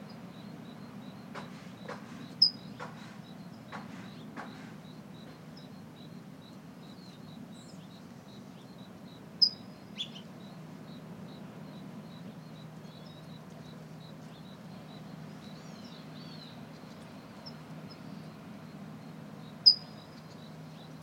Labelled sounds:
California Towhee (Melozone crissalis)
- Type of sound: call